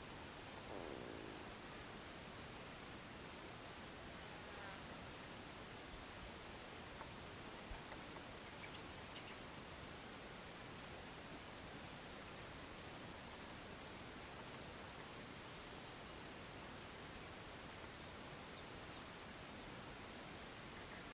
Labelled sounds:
Long-tailed Tit (Aegithalos caudatus)
- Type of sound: call